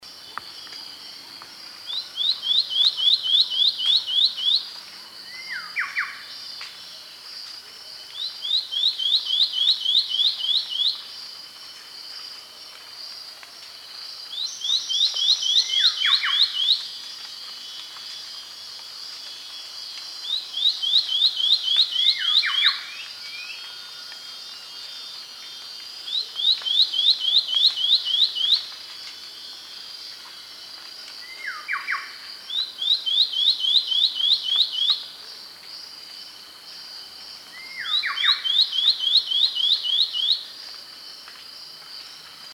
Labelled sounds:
Rose-breasted Chat (Granatellus pelzelni)
- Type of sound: song
- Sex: male
- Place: Floresta Amazonica Hotel, Alta Floresta, MT, Brazil
- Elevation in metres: 280
- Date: 2000-09-17 06:00
- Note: terra firme forest fragment - same male recorded in XC216535, 15-20m up in vine covered tree